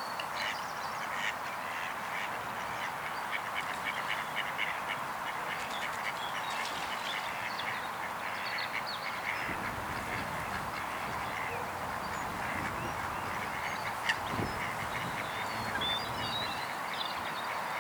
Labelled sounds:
Mallard (Anas platyrhynchos)
- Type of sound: call